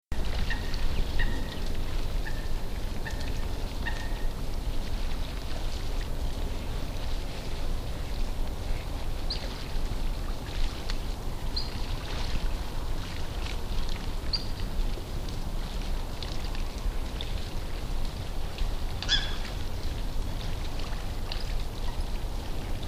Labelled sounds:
Eurasian Coot (Fulica atra)
- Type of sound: call
- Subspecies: atra
- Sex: female, male
- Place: Le Teich, Gironde, Aquitaine, France
- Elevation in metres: 0
- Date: 2013-11-28 11:00
- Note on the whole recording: Numerous Eurasian Coots were foraging together in a small lagoon while calling